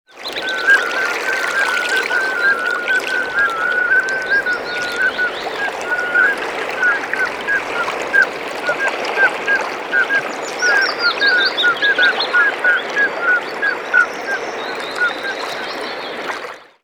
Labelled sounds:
Common Scoter (Melanitta nigra)
- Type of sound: call, song
- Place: An Gearasdan, Na Gàidhealtachd, Scotland, United Kingdom
- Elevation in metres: 0
- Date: 2021-04-24 13:17